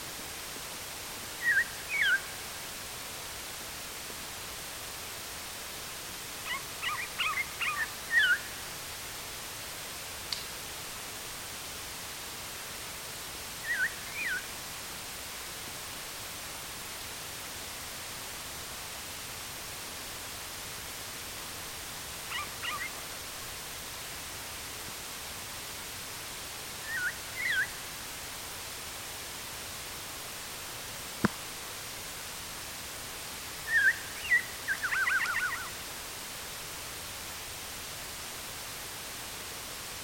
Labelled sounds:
Siberian Jay (Perisoreus infaustus)
- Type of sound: song